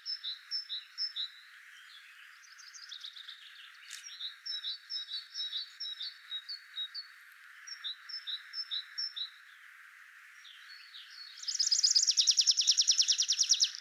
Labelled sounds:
Tree Pipit (Anthus trivialis)
- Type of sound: song